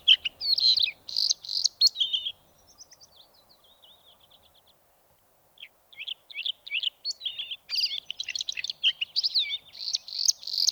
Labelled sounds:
Bluethroat (Luscinia svecica)
- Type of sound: song